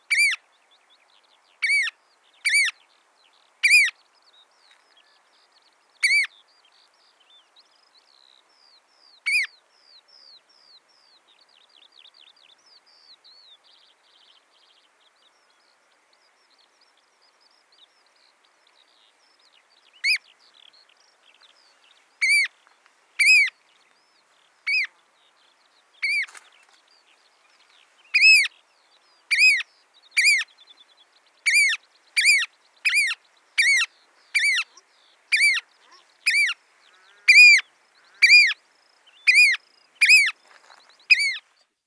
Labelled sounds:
South Island Oystercatcher (Haematopus finschi)
- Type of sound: call
- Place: Lake Pukaki where Tasman River drains into it, near Glen Tanner, New Zealand
- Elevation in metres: 550
- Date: 2016-11-14 11:30